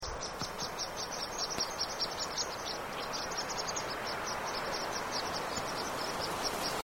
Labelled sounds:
Fire-tailed Sunbird (Aethopyga ignicauda)
- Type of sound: alarm notes?
- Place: Mount Victoria, Myanmar
- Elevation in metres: 2400
- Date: 2011-01-18 11:30